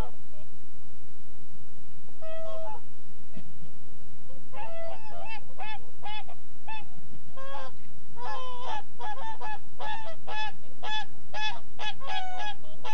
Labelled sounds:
Whooper Swan (Cygnus cygnus)
- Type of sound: nocturnal flight call